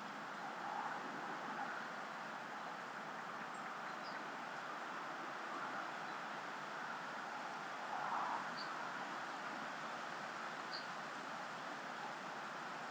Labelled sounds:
Common Blackbird (Turdus merula)